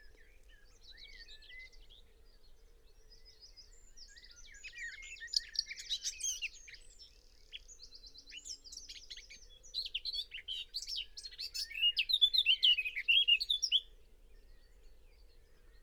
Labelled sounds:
Eurasian Blackcap (Sylvia atricapilla)
- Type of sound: song